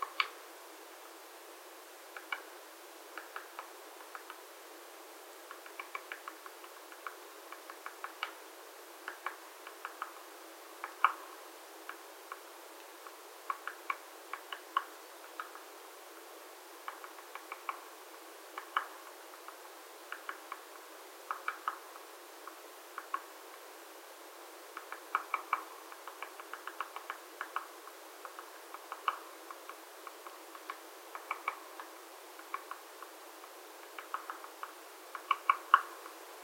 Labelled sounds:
Great Spotted Woodpecker (Dendrocopos major)
- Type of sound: drumming
- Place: Bobingen / Schwettinger -in Bayern, Germany
- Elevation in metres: 516
- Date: 2018-09-06